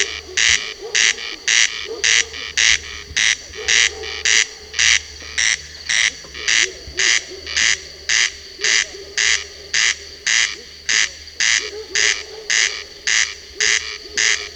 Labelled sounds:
Corn Crake (Crex crex)
- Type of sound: song